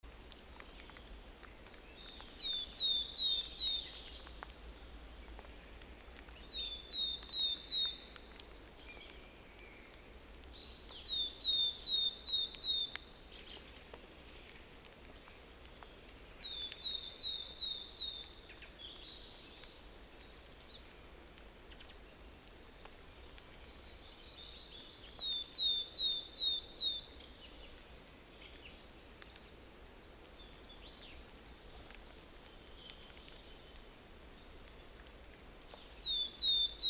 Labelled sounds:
Willow Tit (Poecile montanus)
- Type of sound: song
- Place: Kiknursky District, Kirovskaya oblast, Russian Federation
- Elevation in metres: 140
- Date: 2014-04-17 07:00